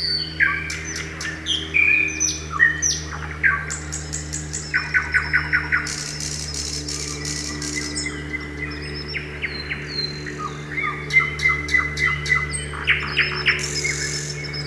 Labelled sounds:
Thrush Nightingale (Luscinia luscinia)
- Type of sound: song